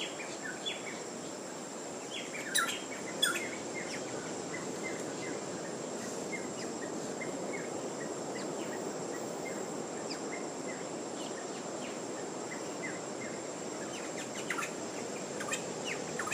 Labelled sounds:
Polynesian Wattled Honeyeater (Foulehaio carunculatus)